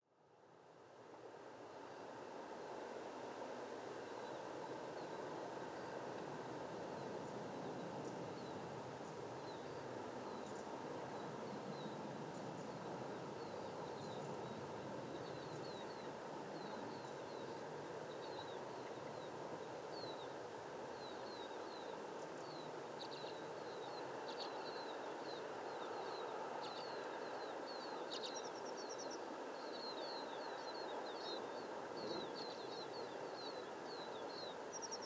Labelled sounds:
Eurasian Siskin (Spinus spinus)
- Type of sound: call, flight call
- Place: Landsort, Nynäshamn Municipality, Stockholms län, Sweden
- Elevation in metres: 10
- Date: 2023-11-12 07:30
- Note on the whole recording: Calls from diurnally migrating flock